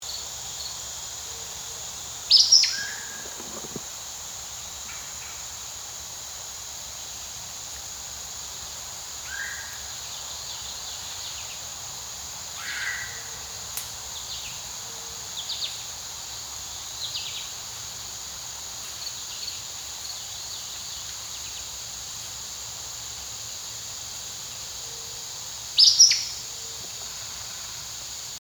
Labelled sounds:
Acadian Flycatcher (Empidonax virescens)
- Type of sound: song
- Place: Tama (near Burlington), Des Moines, Iowa, United States
- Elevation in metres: 220
- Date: 2018-07-25 10:00
- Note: About 80ft away near edge of deciduous forest